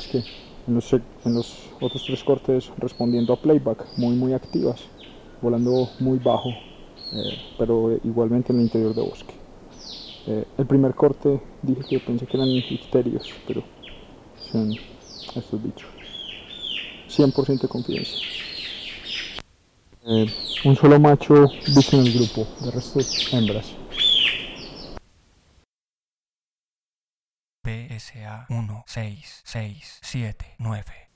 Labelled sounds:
White-capped Tanager (Sericossypha albocristata)
- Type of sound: song